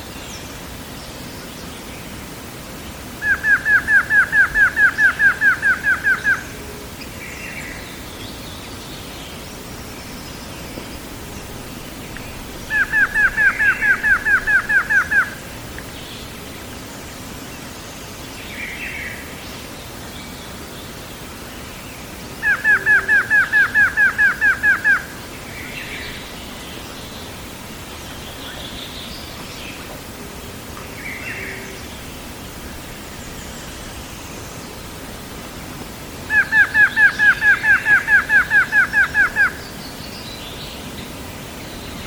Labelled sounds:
Variable Antshrike (Thamnophilus caerulescens)
- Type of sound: song